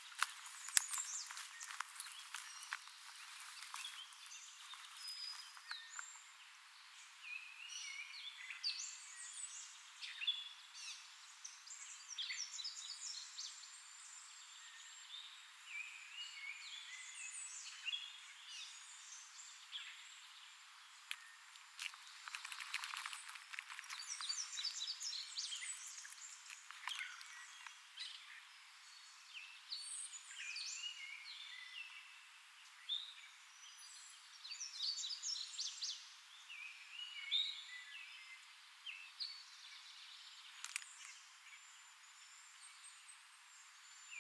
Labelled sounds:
Indigo Bunting (Passerina cyanea)
- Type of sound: song